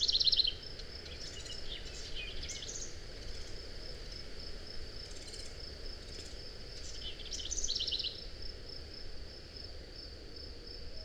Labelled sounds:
House Wren (Troglodytes aedon)